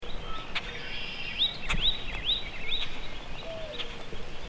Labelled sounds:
Spotted Sandpiper (Actitis macularius)
- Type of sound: call
- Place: Two Buttes Reservoir SWA, Baca County, Colorado, United States
- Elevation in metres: 1300
- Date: 2013-05-20 19:20